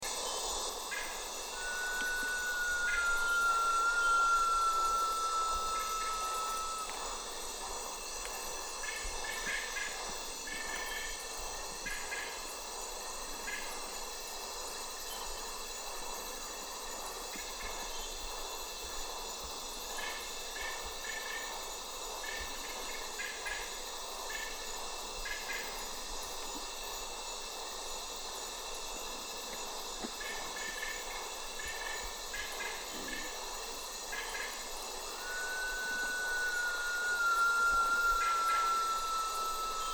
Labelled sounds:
White-winged Potoo (Nyctibius leucopterus)
- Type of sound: song
- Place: Colniza, Mato Grosso, Brazil
- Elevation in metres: 100
- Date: 2016-07-15 19:30